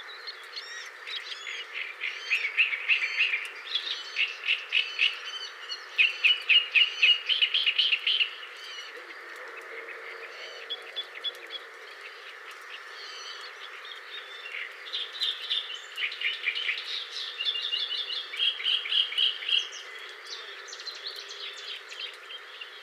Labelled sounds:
Great Reed Warbler (Acrocephalus arundinaceus)
- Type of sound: song